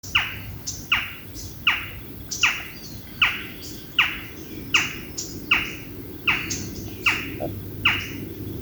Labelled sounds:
Barred Forest Falcon (Micrastur ruficollis)
- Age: adult
- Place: Ruta 101, Parque Nacional Iguazú, Misiones, Argentina
- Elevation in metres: 220
- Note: Tacuaral denso. Selva baja de Laurel y Guatambú